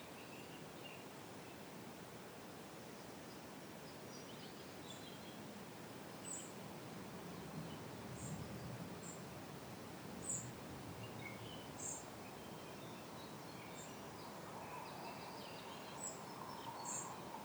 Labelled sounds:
Spotted Flycatcher (Muscicapa striata)
- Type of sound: call
- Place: Bobingen / Schwettinger -in Bayern, Germany
- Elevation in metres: 516
- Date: 2019-06-03 10:30